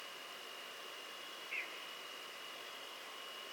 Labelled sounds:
Little Bittern (Ixobrychus minutus)
- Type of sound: nocturnal flight call
- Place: Plaça Vila VNG - Catalunya, Spain
- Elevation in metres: 20
- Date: 2021-05-10 04:25